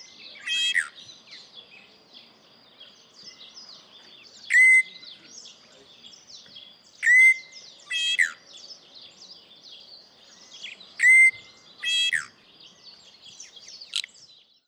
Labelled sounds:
Fork-tailed Drongo (Dicrurus adsimilis)